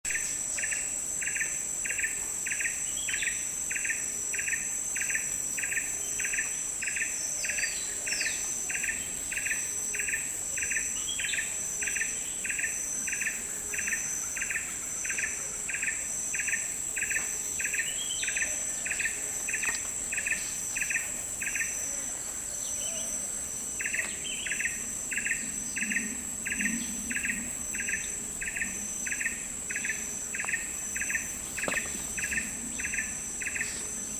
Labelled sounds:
Blue-eared Barbet (Psilopogon duvaucelii)
- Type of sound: song
- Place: Gunung Mulu NP, Sarawak, Borneo, Malaysia
- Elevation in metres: 120
- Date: 2017-12-22 09:30